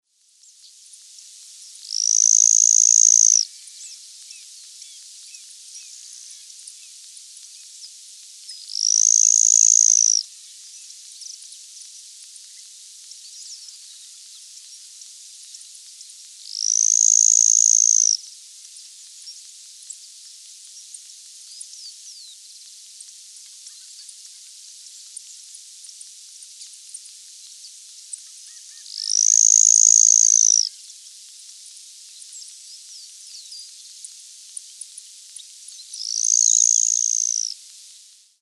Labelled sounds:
Bay-capped Wren-Spinetail (Spartonoica maluroides)
- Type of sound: song
- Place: Saladillo, Buenos Aires, Argentina